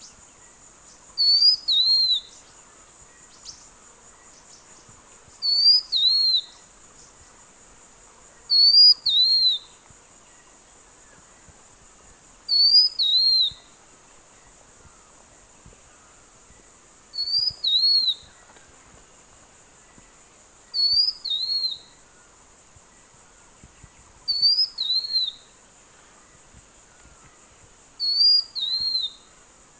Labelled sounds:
Blue-winged Minla (Actinodura cyanouroptera)
- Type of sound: song
- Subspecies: wingatei
- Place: Chinese Cemetery, Doi Angkhang, Thailand
- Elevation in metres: 1600
- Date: 2014-03-01 08:30
- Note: One high in treetops, in open, mixed broadleaf and pine forest along Arunothai Road at 1750m